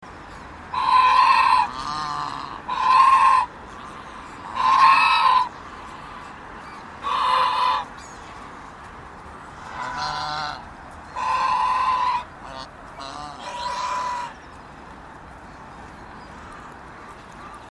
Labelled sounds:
Swan Goose (Anser cygnoides)
- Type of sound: call
- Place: Neckarwiese, Heidelberg, Baden-Württemberg, Germany
- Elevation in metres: 110
- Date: 2019-02-21 15:57